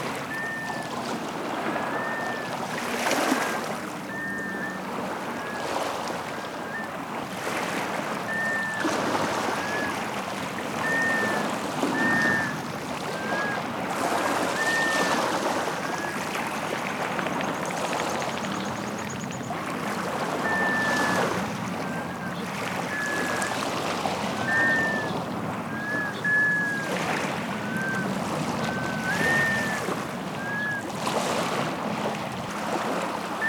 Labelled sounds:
Black Scoter (Melanitta americana)
- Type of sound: call
- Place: Semiahmoo Spit, Blaine, Washington, United States
- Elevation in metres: 0
- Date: 2016-12-01 13:00
- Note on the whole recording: Small flock (4-6) 10m off shore. The interval between sets of vocalizations was shortened